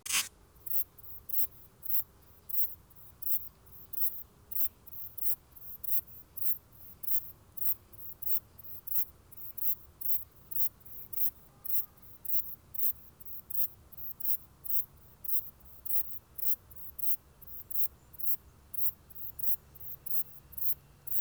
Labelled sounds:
Ephippiger diurnus
- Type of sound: calling song
- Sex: male
- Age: adult
- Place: Posbank, Netherlands
- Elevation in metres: 90
- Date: 1993-09-07
- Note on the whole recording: enkele m, roep in zon, 18.0°C, setting: 5.0, social: m